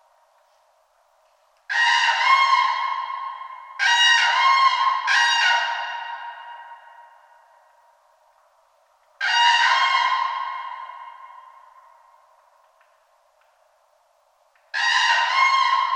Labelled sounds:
Common Crane (Grus grus)
- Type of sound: call